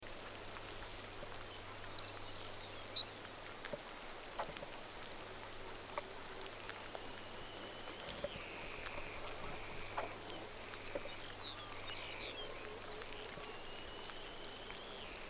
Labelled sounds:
Savannah Sparrow (Passerculus sandwichensis)
- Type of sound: song
- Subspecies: anthinus
- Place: Barrow, North Slope, Alaska, United States
- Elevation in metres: 0
- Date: 2015-06-13 14:29